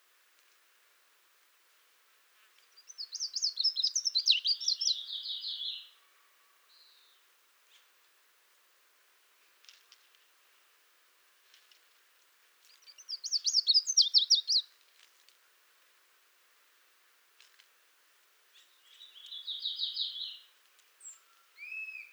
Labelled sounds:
Red-faced Warbler (Cardellina rubrifrons)